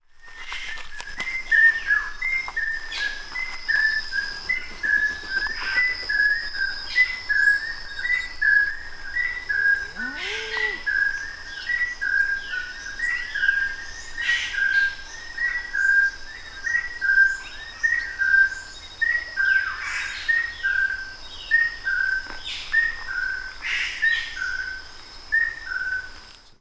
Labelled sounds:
Chestnut-headed Crake (Rufirallus castaneiceps)
- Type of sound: song
- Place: Wild Sumaco Lodge, Cantón Archidona, Napo, Ecuador
- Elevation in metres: 1500
- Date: 2024-03-07 08:37